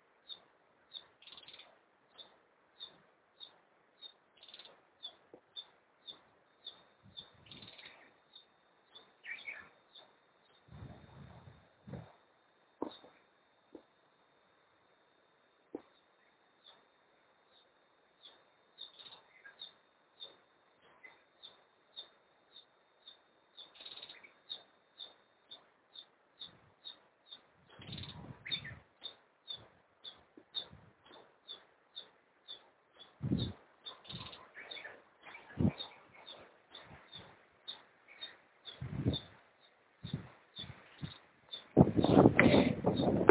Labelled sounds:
Mugimaki Flycatcher (Ficedula mugimaki)